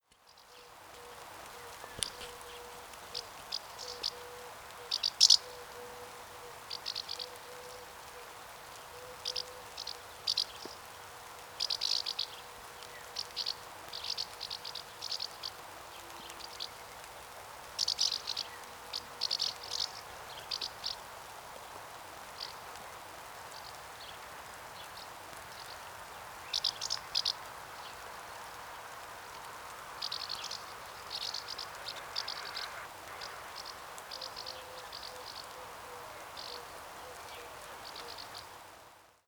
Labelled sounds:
Common House Martin (Delichon urbicum)
- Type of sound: flight call
- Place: Tychy Filaretów (near Tychy), Tychy, śląskie, Poland
- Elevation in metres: 260
- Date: 2019-05-30 13:05
- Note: Urban area, light rain, high pass filter 2200 Hz 6 dB, ZOOM H1n